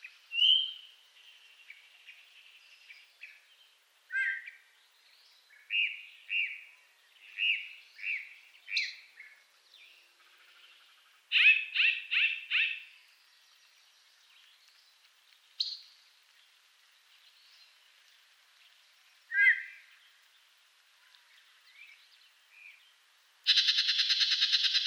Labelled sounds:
Yellow-breasted Chat (Icteria virens)
- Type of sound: song